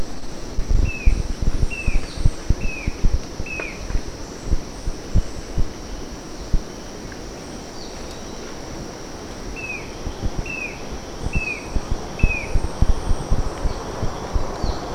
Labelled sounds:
Sclater's Antwren (Myrmotherula sclateri)
- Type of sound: song
- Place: Parque Nacional da Amazônia, Brazil
- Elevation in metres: 90
- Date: 2016-11-20 06:30